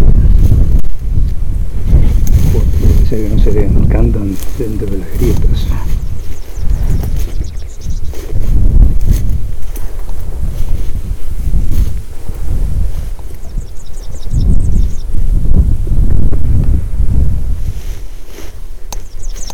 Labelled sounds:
Greater Yellow Finch (Sicalis auriventris)
- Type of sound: song